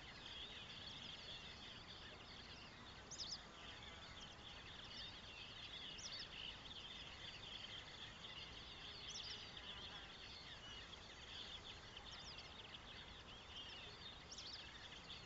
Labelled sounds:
Common Linnet (Linaria cannabina)